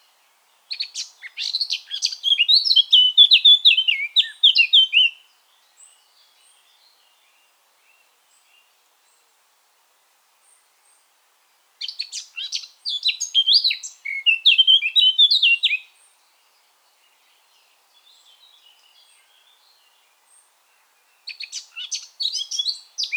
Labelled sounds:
Eurasian Blackcap (Sylvia atricapilla)
- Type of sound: song